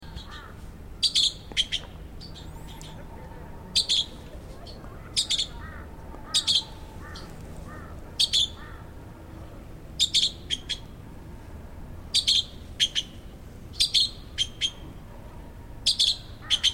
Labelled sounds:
Yellow-billed Blue Magpie (Urocissa flavirostris)
- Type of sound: call
- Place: Sarahan, Shimla, Himachal Pradesh, India
- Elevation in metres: 2200
- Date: 2012-12-27 12:00